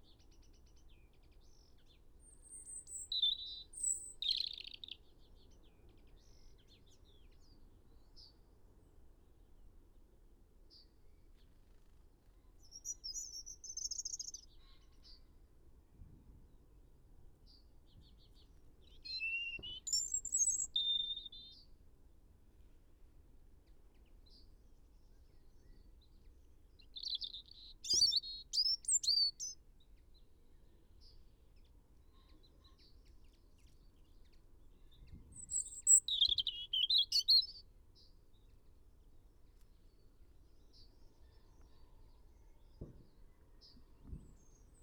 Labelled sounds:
European Robin (Erithacus rubecula)
- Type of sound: song